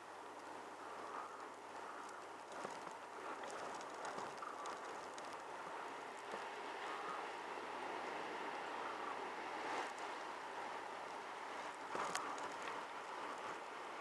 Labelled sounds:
Demoiselle Crane (Grus virgo)
- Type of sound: nocturnal flight call